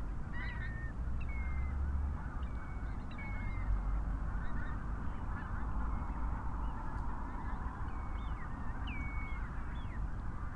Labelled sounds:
Pink-footed Goose (Anser brachyrhynchus)